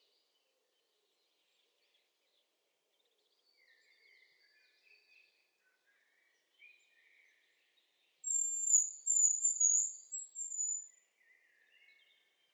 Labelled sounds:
Hazel Grouse (Tetrastes bonasia)
- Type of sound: song